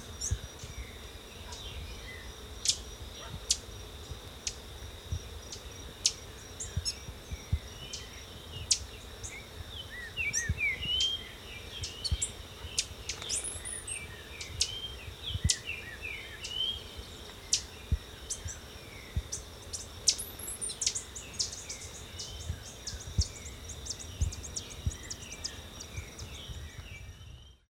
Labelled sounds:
Paradise Tanager (Tangara chilensis)